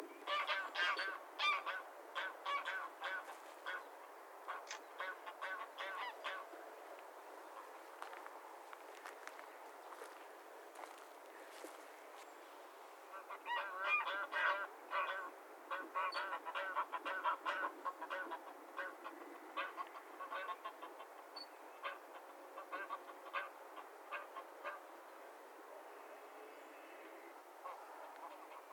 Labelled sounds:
Greylag Goose (Anser anser)
- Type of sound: call, flight call
- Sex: female, male
- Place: Momas, Pyrénées-Atlantiques, Nouvelle-Aquitaine, France
- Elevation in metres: 150
- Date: 2021-03-16 17:00
- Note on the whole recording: 2 couples swimming then flying over the lake